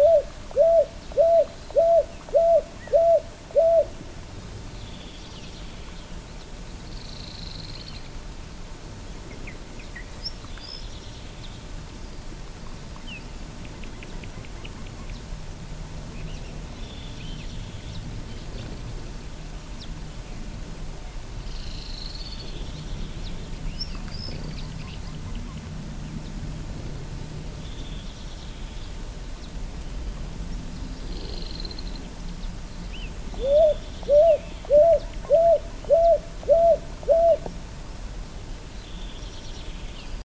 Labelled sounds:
Picui Ground Dove (Columbina picui)
- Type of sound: song